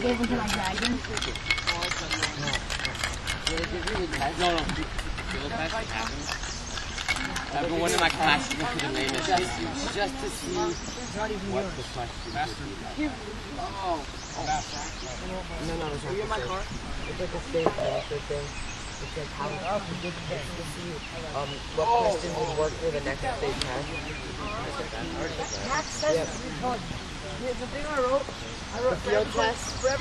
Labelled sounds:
American Redstart (Setophaga ruticilla)
- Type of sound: song